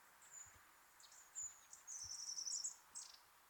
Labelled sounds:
Long-tailed Tit (Aegithalos caudatus)
- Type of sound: call
- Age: adult
- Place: Noyelles-sur-Mer, Somme, Hauts-de-France, France
- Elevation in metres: 0
- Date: 2020-11-04 17:50